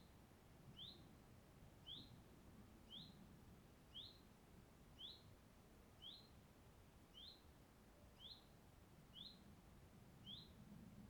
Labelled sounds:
Common Chiffchaff (Phylloscopus collybita)
- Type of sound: call